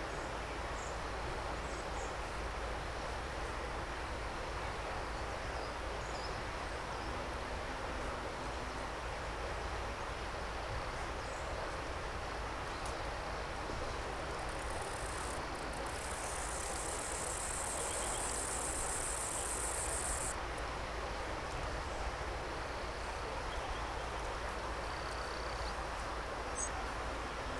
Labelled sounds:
Rufous Grasshopper (Gomphocerippus rufus)
- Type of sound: calling song